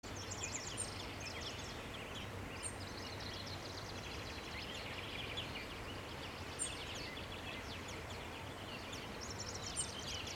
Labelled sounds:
European Robin (Erithacus rubecula)
- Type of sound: call
- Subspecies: hyrcanus
- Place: Sym, Astara, Azerbaijan
- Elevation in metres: 500
- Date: 2019-04-18 07:30